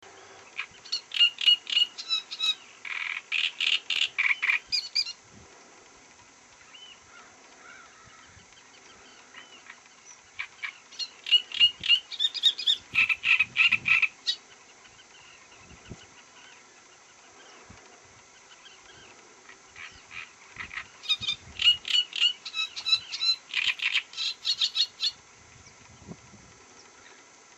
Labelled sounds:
Great Reed Warbler (Acrocephalus arundinaceus)
- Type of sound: song
- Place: Gammel hviding engsø, Nationalpark Vadehavet (near Ribe), Esbjerg, Region Syddanmark, Denmark
- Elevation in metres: 0
- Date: 2008-05-14